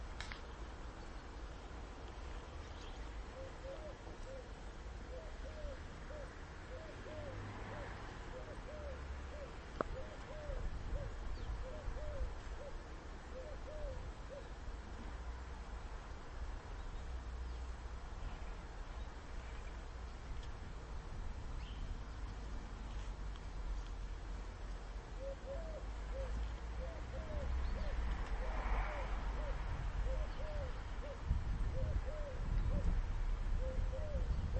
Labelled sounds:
Eurasian Collared Dove (Streptopelia decaocto)
- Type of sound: song
- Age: adult
- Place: Gmina Kęty (near Kęty), Powiat oświęcimski, Małopolskie, Poland
- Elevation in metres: 280
- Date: 2022-02-05 14:45